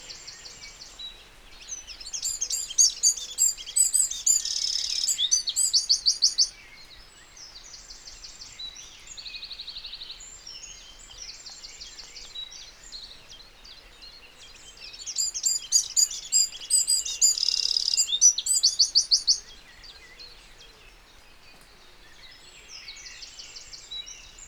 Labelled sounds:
Eurasian Wren (Troglodytes troglodytes)
- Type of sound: aberrant, song
- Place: Burrington Ham, Mendip Hills, North Somerset, England, United Kingdom
- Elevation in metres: 220
- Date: 2020-06-14 04:51
- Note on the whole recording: An unusual Wren song. The bird is possibly deaf or suffering from a health problem which affects the connections between the ears, brain and syrinx. Recorded soon after rain on a woodland edge - you can hear the rain drops still falling from the trees. Equipment: Olympus LS-12 and Sennheiser ME66 handheld. Very lightly edited to reduce the bass frequencies from the raindrops landing near the mic